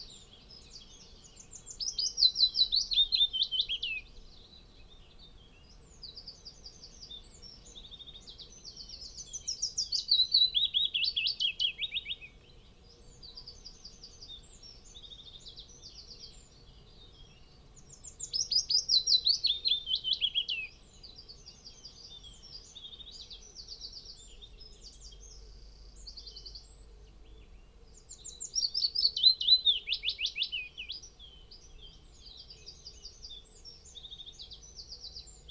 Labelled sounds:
Willow Warbler (Phylloscopus trochilus)
- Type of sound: song